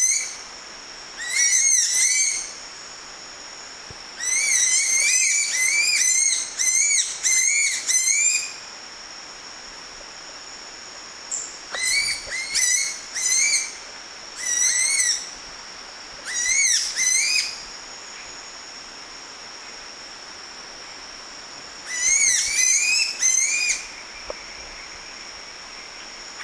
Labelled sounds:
Northern Golden Bulbul (Hypsipetes longirostris)
- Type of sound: call